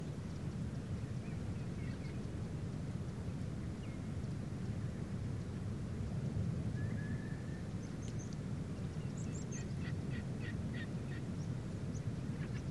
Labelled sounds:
Fieldfare (Turdus pilaris)
- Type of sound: flight call
- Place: Barleycove, County Cork, Ireland
- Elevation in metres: 0
- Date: 2022-11-15 07:00